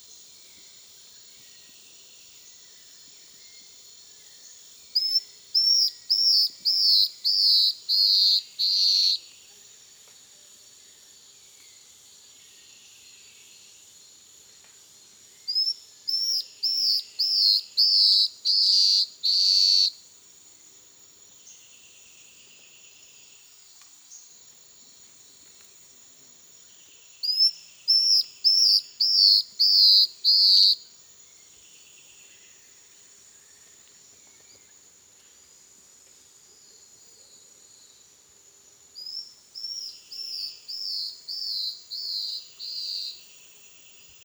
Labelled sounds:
Scaled Antbird (Drymophila squamata)